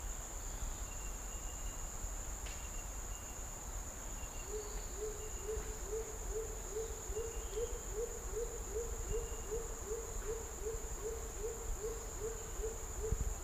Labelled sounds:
Lemon Dove (Columba larvata)
- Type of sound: song
- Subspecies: simplex
- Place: Monte Carmo, Sao Tome
- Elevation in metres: 130
- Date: 2016-08-12 15:50
- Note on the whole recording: The Sao Tome subspecies simplex is sometimes treated as a seperate species: "Sao Tome lemon dove". There appear to be clear differences in vocalisations